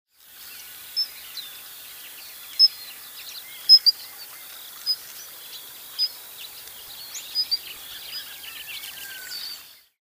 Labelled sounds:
Lawrence's Goldfinch (Spinus lawrencei)
- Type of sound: flight call
- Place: Proctor Valley Rd, San Diego County, California, United States
- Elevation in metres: 170
- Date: 2020-04-18 09:14
- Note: one in flight, ID'd by call